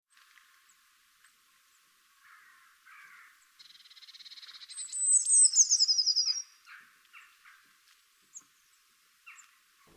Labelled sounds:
Eurasian Blue Tit (Cyanistes caeruleus)
- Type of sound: alarm call
- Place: Källedalen, Fröstorp, Tibro, Västergötland, Sweden
- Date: 2008-12-13
- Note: Alarm call for Sparrowhawk